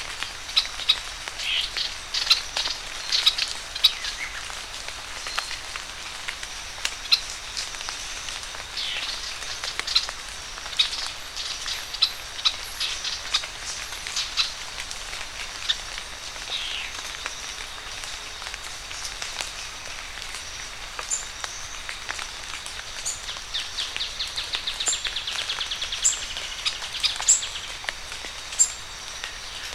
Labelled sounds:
Bahia Spinetail (Synallaxis cinerea)
- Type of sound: song